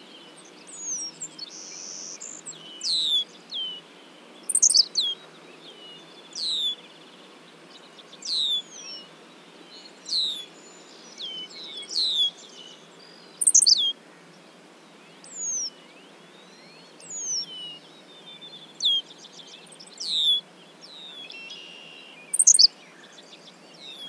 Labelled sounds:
Henslow's Sparrow (Centronyx henslowii)
- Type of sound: song